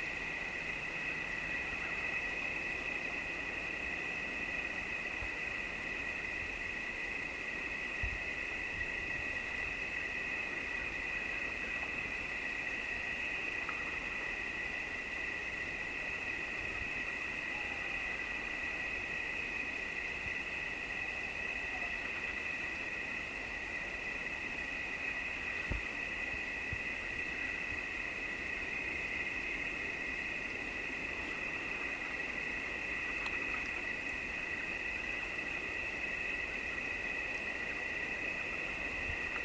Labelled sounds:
Fea's Petrel (Pterodroma feae)